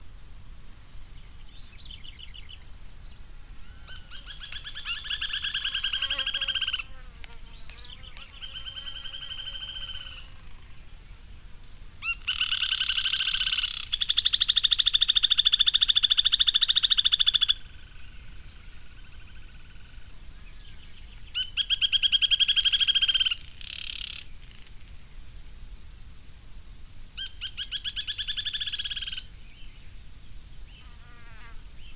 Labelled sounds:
Cinereous-breasted Spinetail (Synallaxis hypospodia)
- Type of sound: song
- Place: Sao Francisco do Conde, Bahia, Brazil
- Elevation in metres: 0
- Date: 2004-02-07 07:30
- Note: ID certainty 100%. (Archiv. tape 309 side B track 2 seq. B)